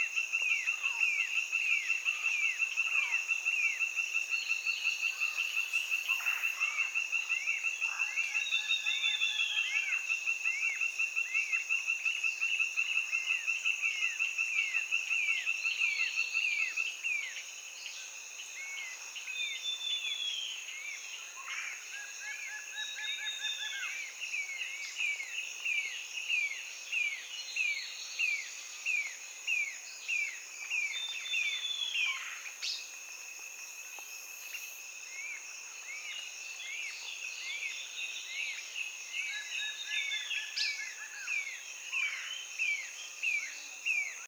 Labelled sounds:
Ihering's Antwren (Myrmotherula iheringi)